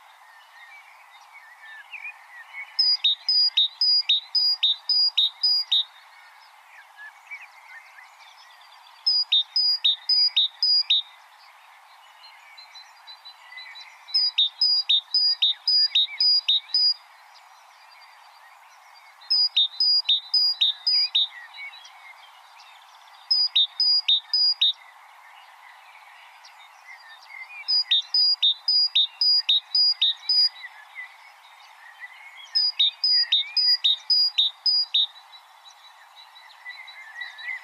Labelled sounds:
Great Tit (Parus major)
- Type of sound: song